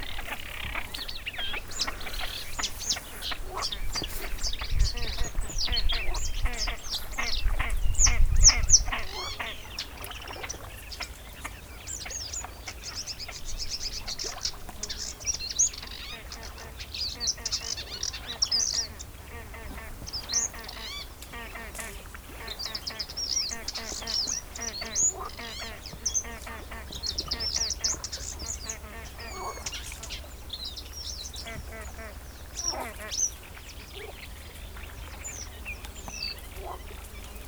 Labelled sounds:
Paddyfield Warbler (Acrocephalus agricola)
- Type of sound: song